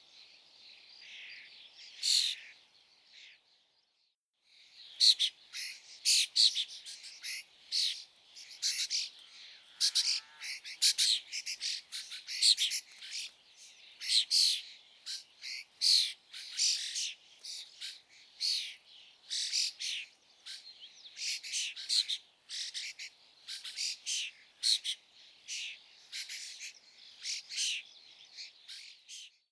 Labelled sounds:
Common Starling (Sturnus vulgaris)
- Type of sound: call